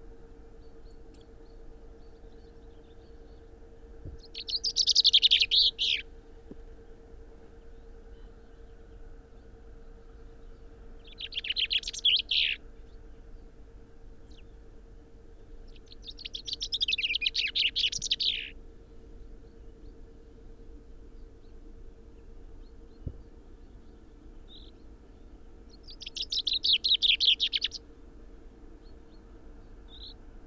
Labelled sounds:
Common Chaffinch (Fringilla coelebs)